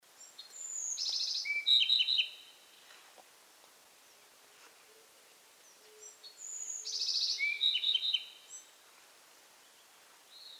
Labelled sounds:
Bewick's Wren (Thryomanes bewickii)
- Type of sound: song
- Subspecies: charienturus
- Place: Chimney Creek, Tulare, California, United States
- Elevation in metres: 1700
- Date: 2000-07-07 07:10